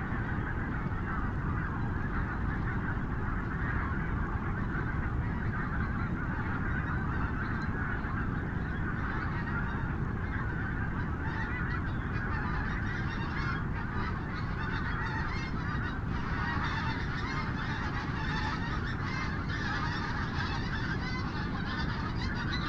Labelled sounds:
Pink-footed Goose (Anser brachyrhynchus)